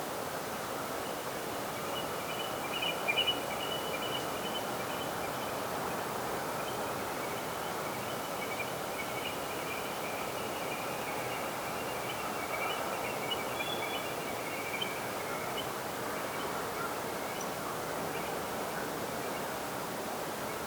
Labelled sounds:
Eurasian Stone-curlew (Burhinus oedicnemus)
- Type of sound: flight call
- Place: Urbanização Mato Santo Espírito, Tavira, Faro, Portugal
- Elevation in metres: 30
- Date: 2021-02-28 01:44